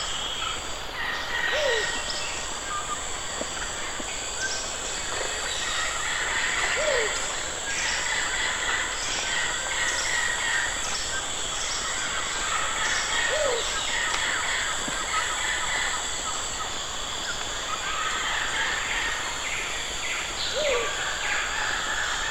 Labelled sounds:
Rufous-winged Ground Cuckoo (Neomorphus rufipennis)
- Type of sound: song
- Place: Lower Rio Caura area, Bolivar, Venezuela
- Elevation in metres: 50
- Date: 1997-03-26 18:00
- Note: ID certainty 80%. (Archiv. tape 55 side B track 12 seq. B)